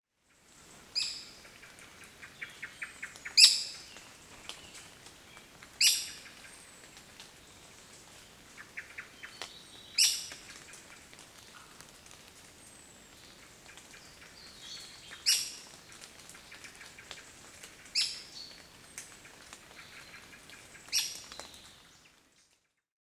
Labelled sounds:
Great Spotted Woodpecker (Dendrocopos major)
- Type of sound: call
- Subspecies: poelzami
- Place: Ziarat, Golestan Province, Iran
- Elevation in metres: 1000
- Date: 2022-04-26 17:15